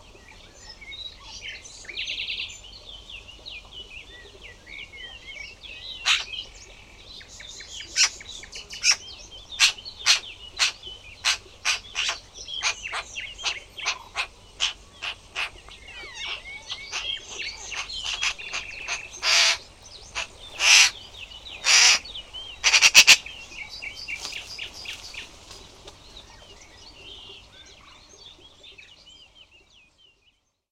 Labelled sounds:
Eurasian Magpie (Pica pica)
- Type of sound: call